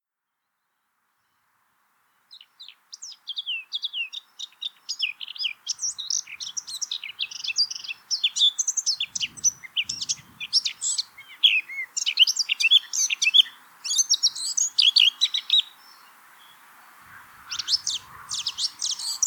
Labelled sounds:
Eurasian Blackcap (Sylvia atricapilla)
- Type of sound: song
- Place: Chichester District (near Chichester), West Sussex, England, United Kingdom
- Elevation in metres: 10
- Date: 2018-04-25 09:30